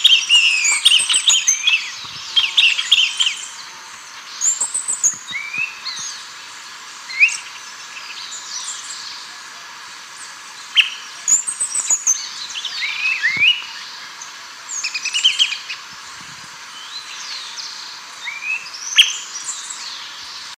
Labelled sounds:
Mouse-colored Tyrannulet (Phaeomyias murina)
- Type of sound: song